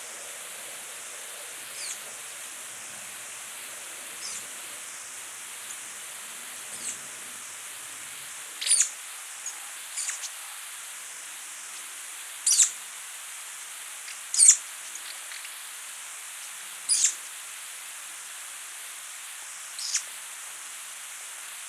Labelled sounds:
Buff-browed Foliage-gleaner (Syndactyla rufosuperciliata)
- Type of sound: call